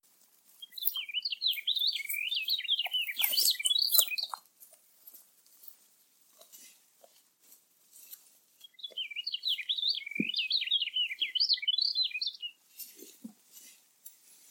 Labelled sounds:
Swamp Grass Babbler (Laticilla cinerascens)
- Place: Erasuti N.C., Tinsukia, Assam, India
- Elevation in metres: 120
- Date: 2020-01-12 15:00